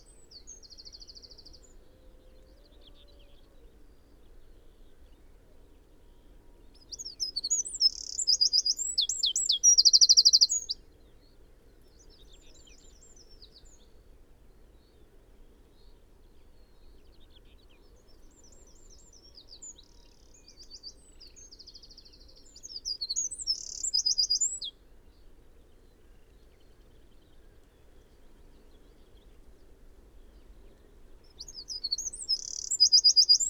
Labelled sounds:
Eurasian Wren (Troglodytes troglodytes)
- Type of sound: song